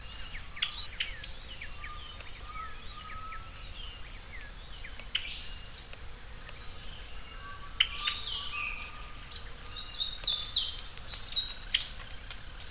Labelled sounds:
Rusty-fronted Tody-Flycatcher (Poecilotriccus latirostris)
- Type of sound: call
- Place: Pantanal, Porto Jofre area, Mato Grosso, Brazil
- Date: 2005-07-29 08:00
- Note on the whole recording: ID certainty 100%. (Archiv. tape 377 side A track 29 seq. B)